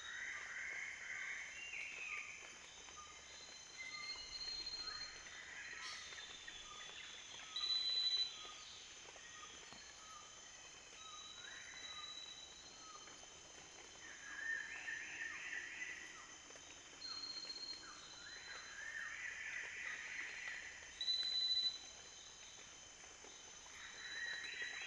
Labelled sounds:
Standardwing (Semioptera wallacii)
- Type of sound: song